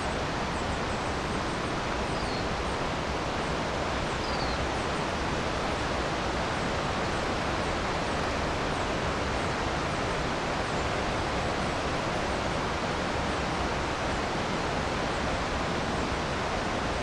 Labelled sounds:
Lemon-browed Flycatcher (Conopias cinchoneti)
- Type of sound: song